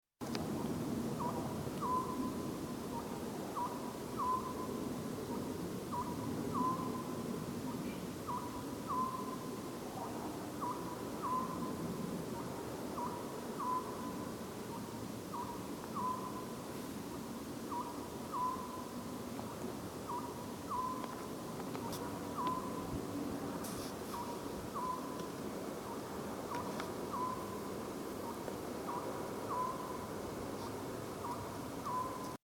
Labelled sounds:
Oriental Scops Owl (Otus sunia)
- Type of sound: song
- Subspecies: stictonotus
- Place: Gakhwa Reservoir, Gakhwa-dong, Gwangju, South Korea
- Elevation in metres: 130
- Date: 2014-04-22 19:30
- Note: Singing bird recorded using Canon 7D video function. One of five birds heard singing in the mountain range. Unseen, though clearly heard calling from the top of a mountain ridge to the north. Weather was clear skies, temperature approx. 20°C at 19:47